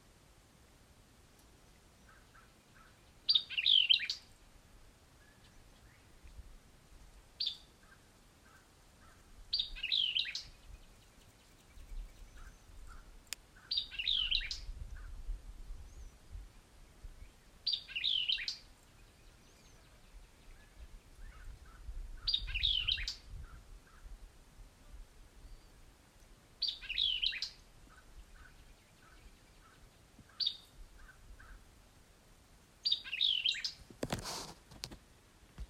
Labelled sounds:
White-eyed Vireo (Vireo griseus)
- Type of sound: song